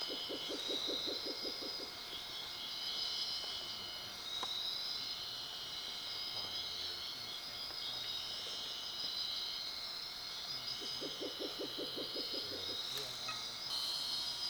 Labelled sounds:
Spectacled Owl (Pulsatrix perspicillata)
- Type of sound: song